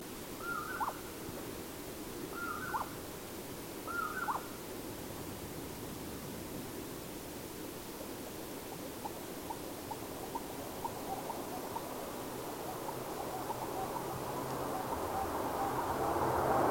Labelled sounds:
Common Poorwill (Phalaenoptilus nuttallii)
- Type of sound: call
- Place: Angeles Crest Highway mile 59.8, Los Angeles County, California, United States
- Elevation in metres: 2000
- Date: 2015-03-27 20:18
- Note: Two different types of vocalizations by a common poor will. The recording stops when a loud car approaches from the left. Habitat: north-facing slope with mixed forest of Jeffrey pine, white fir, sugar pine and incense cedar. Equipment: Olympus LS-10, Telinga 22 inch dish, and a Sennheiser ME62 microphone Modifications to the file: cropped at the end